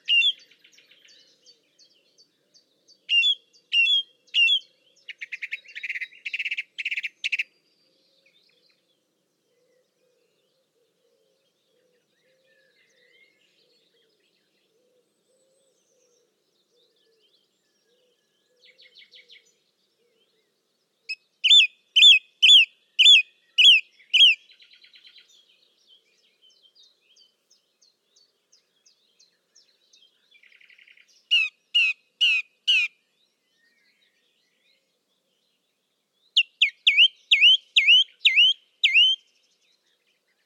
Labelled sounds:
Song Thrush (Turdus philomelos)
- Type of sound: song